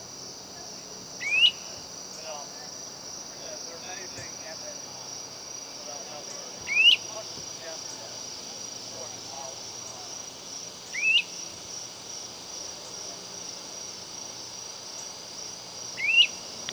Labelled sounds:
Great Crested Flycatcher (Myiarchus crinitus)
- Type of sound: call
- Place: Virginia (near Gordonsville), Orange County, Virginia, United States
- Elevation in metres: 200
- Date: 2017-08-05 20:24
- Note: A Great Crested Flycatcher near the Hay Barn calling just after sunset